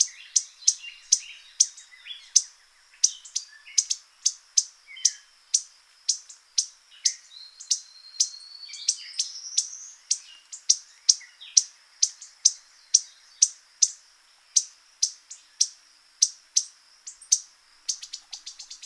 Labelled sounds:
Indigo Bunting (Passerina cyanea)
- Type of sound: alarm call